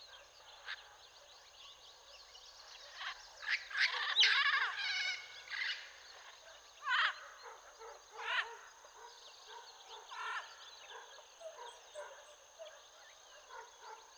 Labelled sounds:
Yellow-headed Amazon (Amazona oratrix)